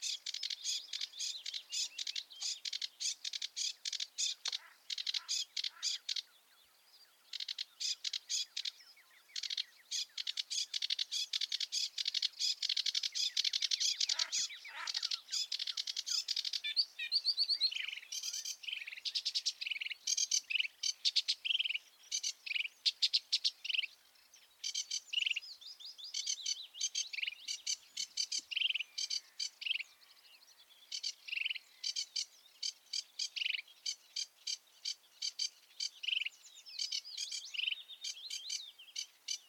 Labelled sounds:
Sedge Warbler (Acrocephalus schoenobaenus)
- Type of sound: song